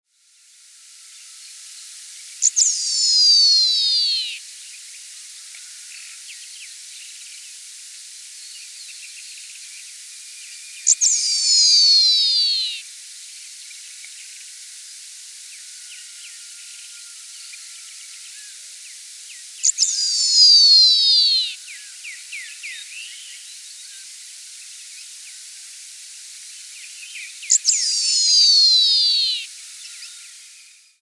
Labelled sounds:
Yellowish Pipit (Anthus lutescens)
- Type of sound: song
- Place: Acambuco, Tartagal, Salta, Argentina
- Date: 2005-06-10